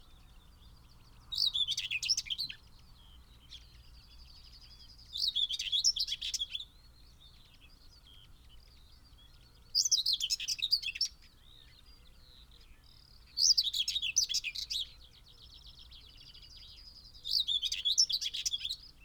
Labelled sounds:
Common Whitethroat (Curruca communis)
- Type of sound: song